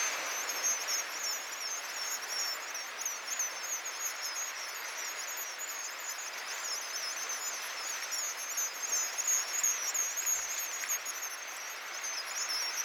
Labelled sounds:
Black Guillemot (Cepphus grylle)
- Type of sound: song